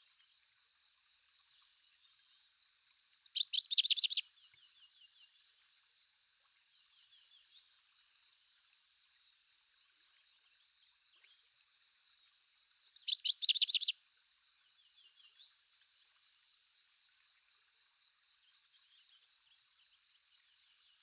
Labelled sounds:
Oaxaca Sparrow (Aimophila notosticta)
- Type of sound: song